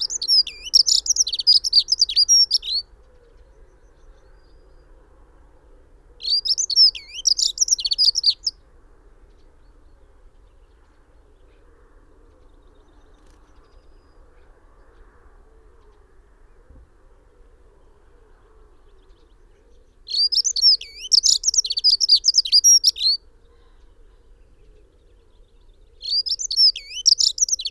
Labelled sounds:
Dunnock (Prunella modularis)
- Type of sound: song